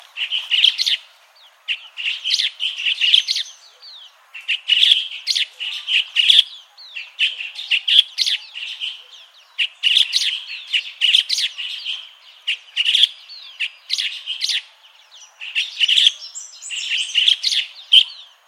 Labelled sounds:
Malagasy Bulbul (Hypsipetes madagascariensis)
- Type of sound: call
- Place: Moroni, Ngazidja, Comoros
- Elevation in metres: 40
- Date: 2017-10-09 16:00